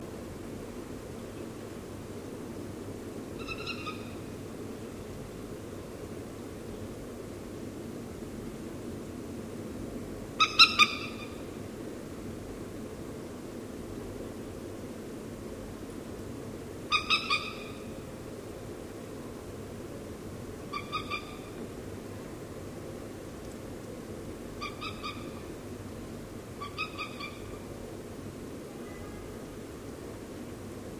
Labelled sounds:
Common Moorhen (Gallinula chloropus)
- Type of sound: call, nocturnal flight call
- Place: Driel, Overbetuwe, Gelderland, Netherlands
- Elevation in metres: 10
- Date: 2018-04-22 02:30